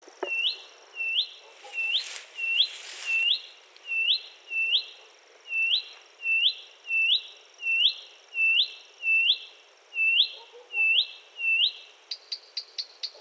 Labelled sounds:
Blyth's Reed Warbler (Acrocephalus dumetorum)
- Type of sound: song
- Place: Dzierzgowo (near Brzozowo Nowe), Mława County, Masovian Voivodeship, Poland
- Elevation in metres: 140
- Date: 2013-07-01 00:30